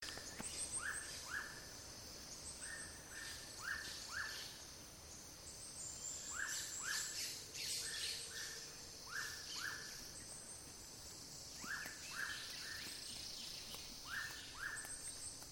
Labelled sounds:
Hooded Pitta (Pitta sordida)
- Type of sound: call
- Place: Cantabon Siquijor, Philippines
- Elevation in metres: 200
- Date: 2013-03-12 09:30